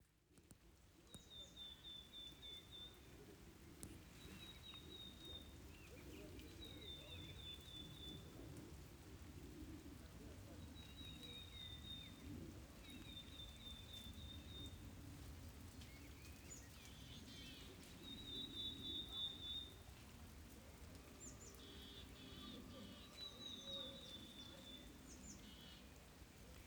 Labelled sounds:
Willow Tit (Poecile montanus)
- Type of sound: song, subsong
- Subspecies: montanus
- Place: Berchtesgadener Land (near Ramsau bei Berchtesgaden), Upper Bavaria, Bavaria, Germany
- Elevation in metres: 1300
- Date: 2023-04-10 09:30